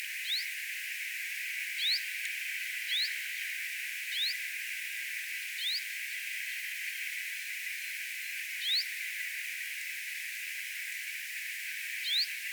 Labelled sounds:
Common Rosefinch (Carpodacus erythrinus)
- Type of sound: call
- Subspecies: grebnitskii
- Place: Baikal Ringing Station, Tankhoy, Irkutsk, Russian Federation
- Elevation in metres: 440
- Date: 2018-05-28